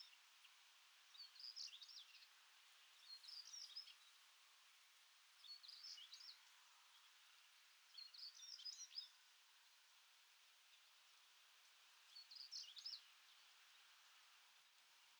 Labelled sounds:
European Stonechat (Saxicola rubicola)
- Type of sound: song
- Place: Baix Camp (near Miami Platja), Tarragona, Catalunya, Spain
- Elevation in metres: 0
- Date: 2019-04-09 10:30